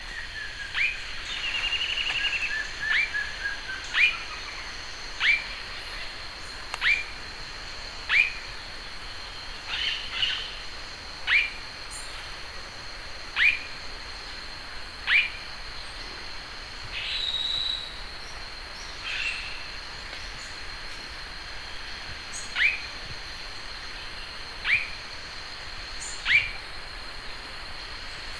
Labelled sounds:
Blue-rumped Manakin (Lepidothrix isidorei)
- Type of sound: call
- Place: Sumaco road, Napo, Ecuador
- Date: 2006-02-15 09:00
- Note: ID certainty 100%. (Archiv. tape 192 side A track 12 seq. B)